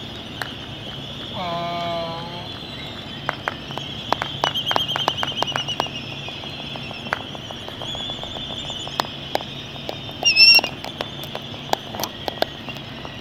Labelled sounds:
Laysan Albatross (Phoebastria immutabilis)